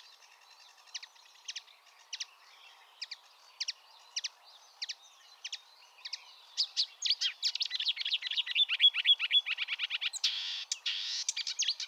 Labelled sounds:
Marsh Warbler (Acrocephalus palustris)
- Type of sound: song